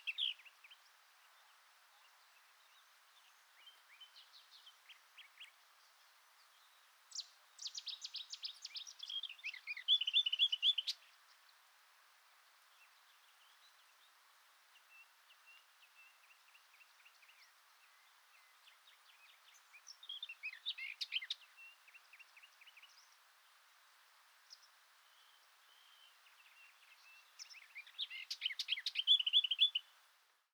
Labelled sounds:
Hume's Whitethroat (Sylvia althaea)
- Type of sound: song